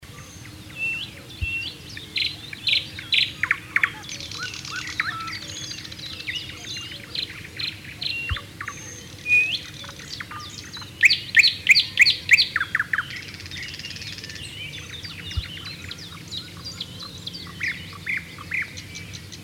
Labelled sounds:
Thrush Nightingale (Luscinia luscinia)
- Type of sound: song
- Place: Porsemosen, Denmark
- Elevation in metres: 10
- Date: 2010-06-05 05:45